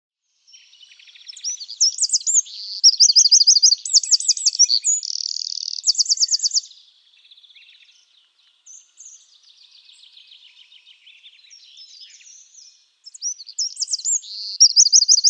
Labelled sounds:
Eurasian Wren (Troglodytes troglodytes)
- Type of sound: song
- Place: Arcos, Estremoz, Évora, Portugal
- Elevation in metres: 420
- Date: 2018-05-04 06:30
- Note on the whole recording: Apparently imitating Short-toed Treecreeper at the start of every song phrase